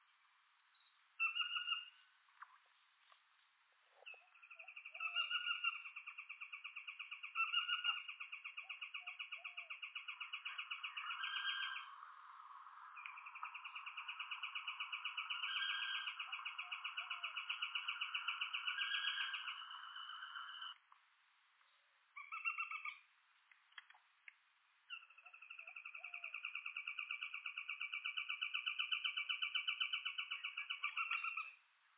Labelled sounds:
Narino Tapaculo (Scytalopus vicinior)
- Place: Localidad La Delicia--Guayabillas road, Pichincha, Ecuador
- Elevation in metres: 800
- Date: 2021-09-15 16:50